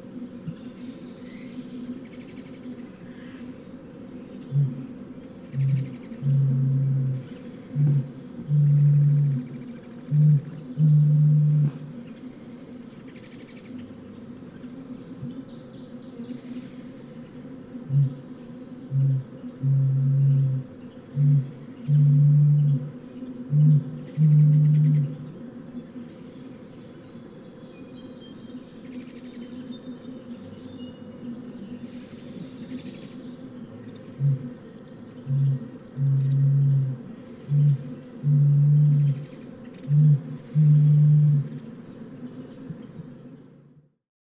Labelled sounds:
Horned Guan (Oreophasis derbianus)
- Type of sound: song